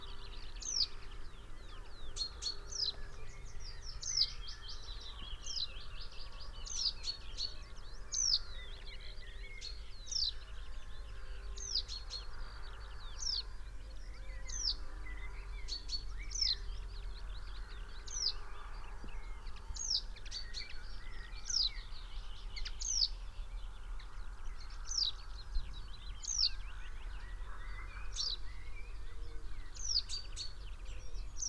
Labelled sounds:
Western Yellow Wagtail (Motacilla flava)
- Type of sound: call
- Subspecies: flavissima
- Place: Ryedale District (near Helperthorpe), North Yorkshire, England, United Kingdom
- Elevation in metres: 80
- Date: 2020-04-25 06:52